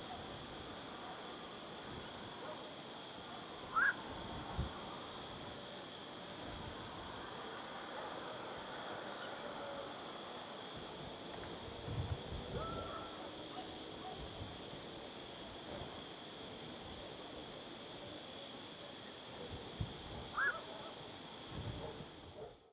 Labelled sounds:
Black-crowned Night Heron (Nycticorax nycticorax)
- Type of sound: nocturnal flight call